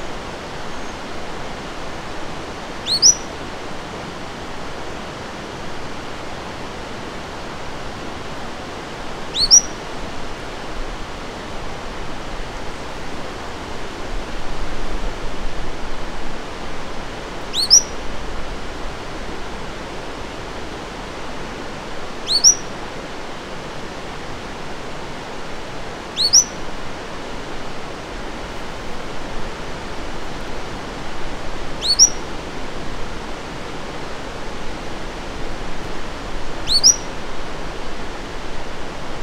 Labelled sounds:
Cordilleran Flycatcher (Empidonax occidentalis)
- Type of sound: call